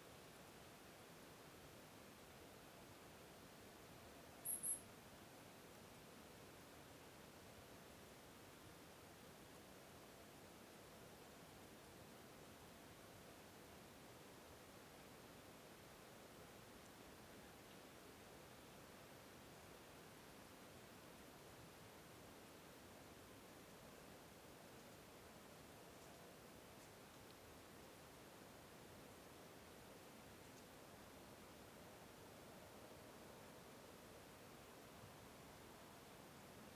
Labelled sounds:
Song Thrush (Turdus philomelos)
- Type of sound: alarm call, call, song
- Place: Bobingen / Schwettinger -in Bayern, Germany
- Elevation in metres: 516
- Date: 2019-07-01 04:00